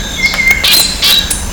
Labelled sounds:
Yellow-backed Oriole (Icterus chrysater)
- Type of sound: call, song
- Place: Canopy Tower, Panama
- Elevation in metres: 240
- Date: 2000-12-26
- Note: Score for call